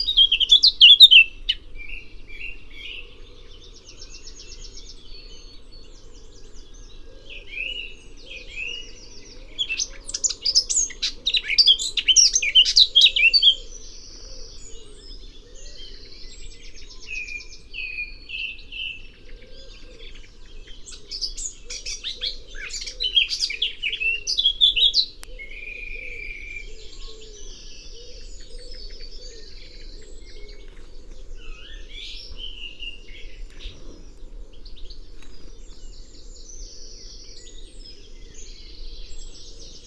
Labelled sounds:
Eurasian Blackcap (Sylvia atricapilla)
- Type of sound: song